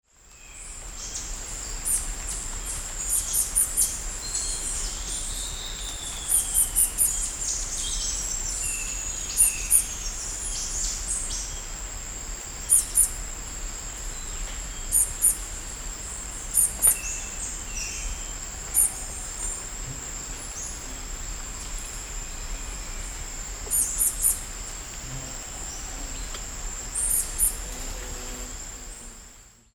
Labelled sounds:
Scarlet-breasted Dacnis (Dacnis berlepschi)
- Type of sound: alarm call
- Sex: male
- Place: Esmeraldas: Playa de Oro, village and vicinity, Río Santiago, Ecuador
- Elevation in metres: 130
- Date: 1997-08-06